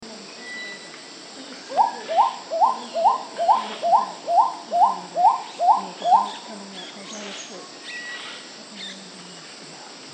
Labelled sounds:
Amboyna Cuckoo-Dove (Macropygia amboinensis)
- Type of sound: song
- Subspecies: maforensis
- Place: Numfor island Indonesia, Indonesia
- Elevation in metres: 50
- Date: 2013-07-17 16:48
- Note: Same individual as XC167004